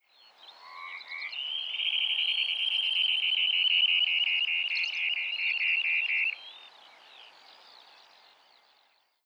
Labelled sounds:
Dunlin (Calidris alpina)
- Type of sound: song
- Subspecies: schinzii
- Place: Põgari-Sassi, Haapsalu City, Lääne maakond, Estonia
- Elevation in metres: 0
- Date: 2021-05-16 06:00
- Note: HPF LPF NR